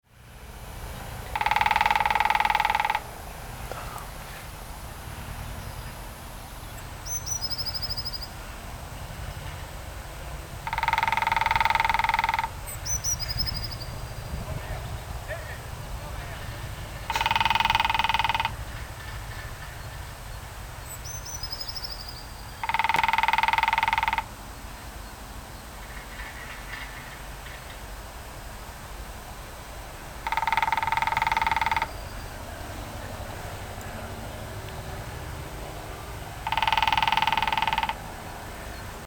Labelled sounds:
Lesser Spotted Woodpecker (Dendrocopos minor)
- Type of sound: drumming
- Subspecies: comminutus
- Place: Wanstead Park, Greater London, United Kingdom
- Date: 2011-03-19 09:40